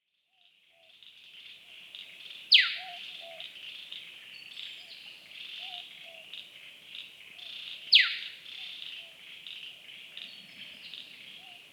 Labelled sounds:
Eastern Yellow Robin (Eopsaltria australis)
- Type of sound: call
- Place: Dunn's Swamp, Wollemi National Park, New South Wales, Australia
- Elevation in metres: 650
- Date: 2016-10-24 05:00
- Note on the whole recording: Calling in darkness just before dawn